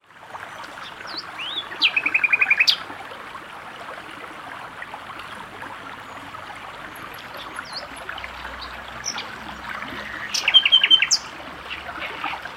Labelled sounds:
Common Nightingale (Luscinia megarhynchos)
- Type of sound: song
- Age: adult
- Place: Głogów (near Ruszowice), głogowski, Województwo dolnośląskie, Poland
- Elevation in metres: 100
- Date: 2022-05-02 17:00
- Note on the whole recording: small regulated stream, bushes, such as: XC742808